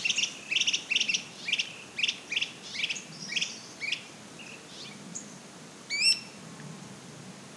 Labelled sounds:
Nutting's Flycatcher (Myiarchus nuttingi)
- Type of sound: call
- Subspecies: inquietus
- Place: Bill Williams River NWR, Arizona, United States
- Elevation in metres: 140
- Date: 2016-04-18 07:50
- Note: Documentation recording on iPhone 5S with Rode app. Seemed to be calling in response to a hubbub of Ash-throated Flycatchers calling. I only ever heard one Nutting's, but wonder if the bird could be nesting nearby. Seemed to be calling from one of several stands of dead/dying Populus fremonti or Salix gooddingi with an understory of live Tamarix spp. and Prosopis glandulosa